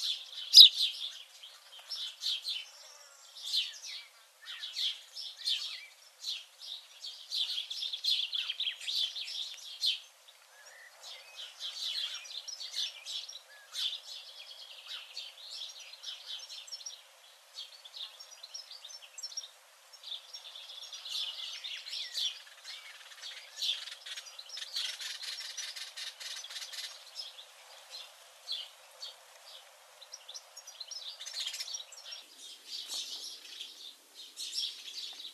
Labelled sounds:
House Sparrow (Passer domesticus)